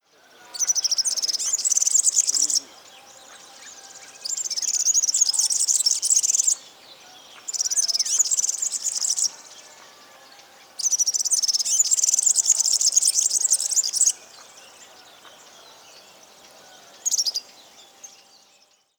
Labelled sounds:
European Serin (Serinus serinus)
- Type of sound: song
- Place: Temple des Eaux, Zaghouan, Tunisia
- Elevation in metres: 300
- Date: 2016-02-25 08:55